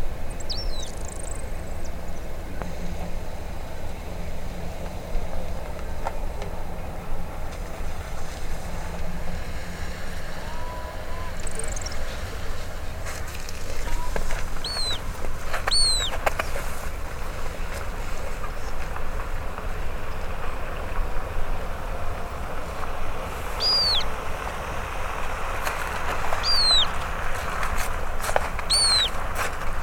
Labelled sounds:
Northern Harrier (Circus hudsonius)
- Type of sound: call